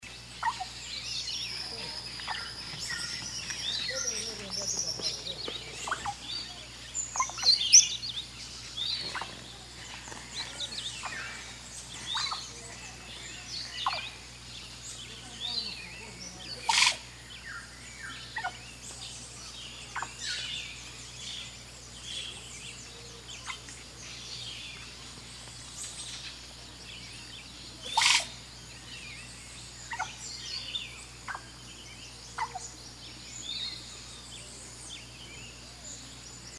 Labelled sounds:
Chestnut-headed Oropendola (Psarocolius wagleri)
- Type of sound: call
- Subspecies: ridgwayi
- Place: Esmeraldas: 11 km WSW Same, Ecuador
- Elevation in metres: 60
- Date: 2012-02-11